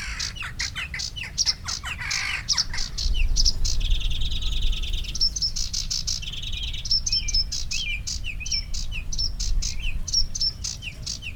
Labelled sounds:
Sedge Warbler (Acrocephalus schoenobaenus)
- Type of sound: song